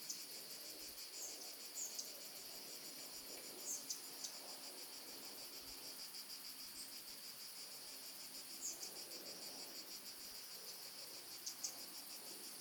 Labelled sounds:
Spotted Flycatcher (Muscicapa striata)
- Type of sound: song